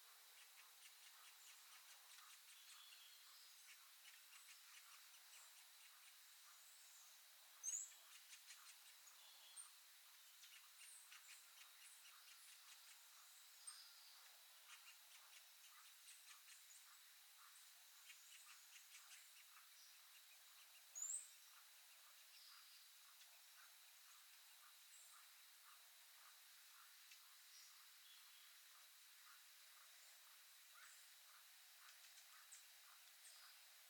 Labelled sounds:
Orange-breasted Fruiteater (Pipreola jucunda)
- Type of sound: call